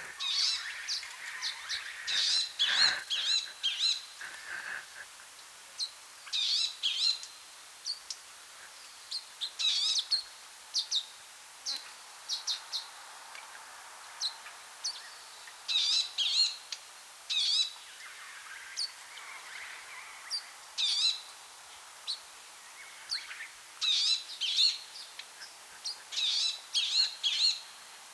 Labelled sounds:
Palestine Sunbird (Cinnyris osea)